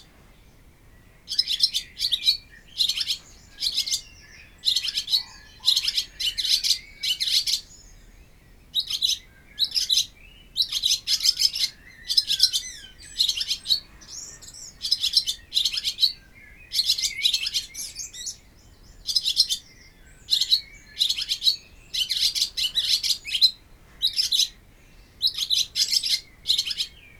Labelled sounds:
Barn Swallow (Hirundo rustica)
- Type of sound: song